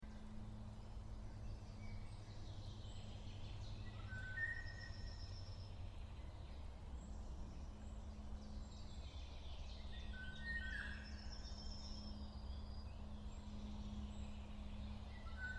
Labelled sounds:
Eurasian Golden Oriole (Oriolus oriolus)
- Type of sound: song
- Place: Sankt Pölten, Sankt Pölten-Land, Niederösterreich, Austria
- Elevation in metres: 360
- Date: 2018-05-05 10:00